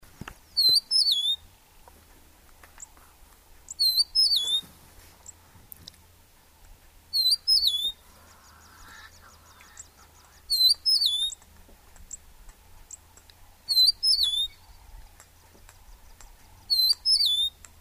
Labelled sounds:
Rufous-naped Lark (Mirafra africana)
- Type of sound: song
- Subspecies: grisescens
- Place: Selinda Reserve, near Linyanti Swamps, Botswana
- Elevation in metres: 1000
- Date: 2011-03-22 07:35